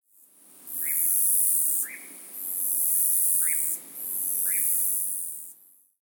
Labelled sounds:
European Nightjar (Caprimulgus europaeus)
- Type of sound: nocturnal flight call
- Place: Banyuls-dels-Aspres, Pyrénées-Orientales, Occitanie, France
- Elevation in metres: 60
- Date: 2022-06-26 02:40